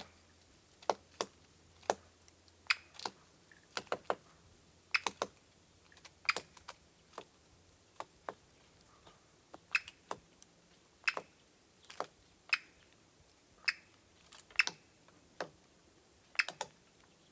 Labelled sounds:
Black-backed Woodpecker (Picoides arcticus)